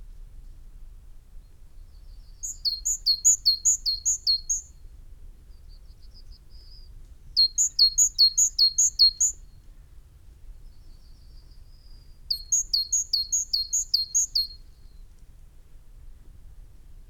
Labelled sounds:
Great Tit (Parus major)
- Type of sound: song